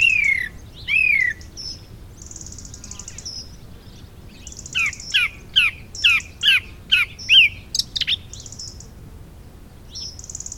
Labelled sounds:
Song Thrush (Turdus philomelos)
- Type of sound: song